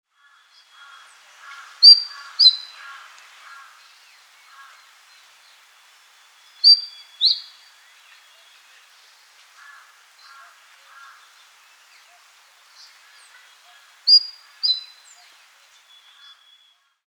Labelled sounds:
Rufous-gorgeted Flycatcher (Ficedula strophiata)
- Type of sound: song
- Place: Nobding, Bhutan
- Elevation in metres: 2600
- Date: 2002-04-23